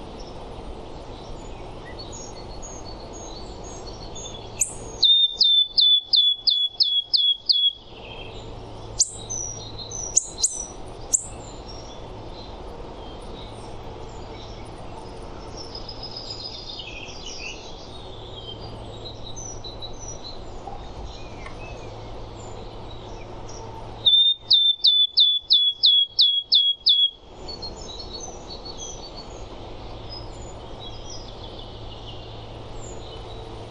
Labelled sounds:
Wood Warbler (Phylloscopus sibilatrix)
- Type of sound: song